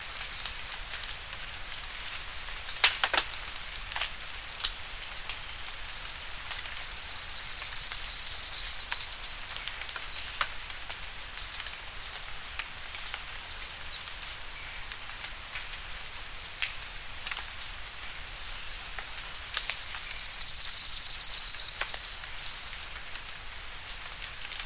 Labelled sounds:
Three-striped Warbler (Basileuterus tristriatus)
- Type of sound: call, song
- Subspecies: baezae
- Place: San Isidro lodge, Napo, Ecuador
- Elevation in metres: 1800
- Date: 2006-02-20 10:30